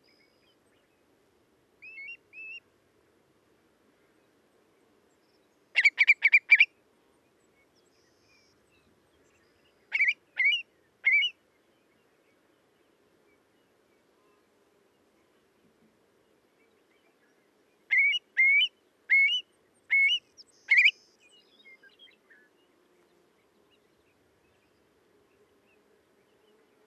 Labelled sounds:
Long-billed Curlew (Numenius americanus)
- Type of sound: call